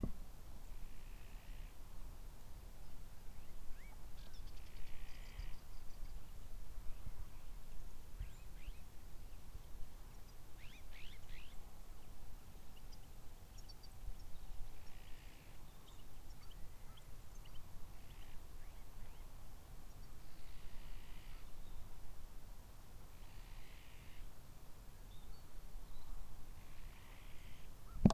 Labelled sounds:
Iberian Magpie (Cyanopica cooki)
- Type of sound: call
- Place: Cabranosa, Sagres, Vila do Bispo, Faro, Portugal
- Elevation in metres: 60
- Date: 2022-11-25 16:15